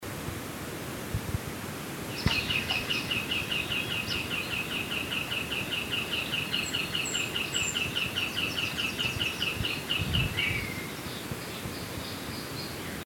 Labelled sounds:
El Oro Tapaculo (Scytalopus robbinsi)
- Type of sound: song
- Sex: male
- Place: Guayas: above Naranjal on Molleturo road, Ecuador
- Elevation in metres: 890
- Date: 1990-09-27
- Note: Collected (ZMUC 80099). Original tape VIIB 312-314